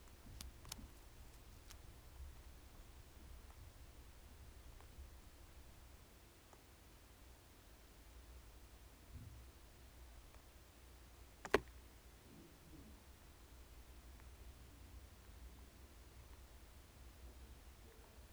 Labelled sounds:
Tropidopola cylindrica
- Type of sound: calling song